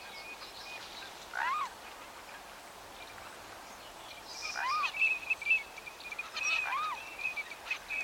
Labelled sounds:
Mute Swan (Cygnus olor)
- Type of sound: call
- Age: juvenile
- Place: Dacorum District (near Wilstone), Hertfordshire, England, United Kingdom
- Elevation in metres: 100
- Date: 2020-11-20 08:35